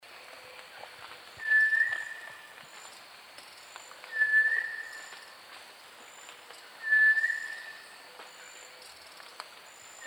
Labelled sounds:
Cinereous Tinamou (Crypturellus cinereus)
- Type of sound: song
- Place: Rio Teles Pires, Parque Nacional do Juruena, Apiacás, Mato Grosso, Brazil
- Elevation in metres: 125
- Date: 2008-03-07 7:00
- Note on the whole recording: DCB 614-3